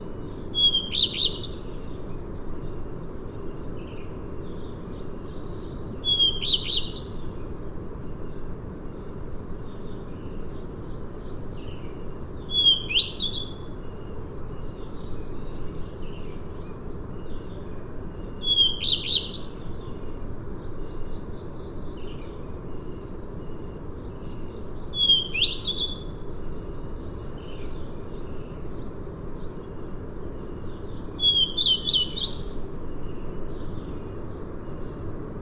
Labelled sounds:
Rusty-tailed Flycatcher (Ficedula ruficauda)
- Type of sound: song
- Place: Nar gali, Kaghan Valley, Pakistan
- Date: 1998-05-31 07:00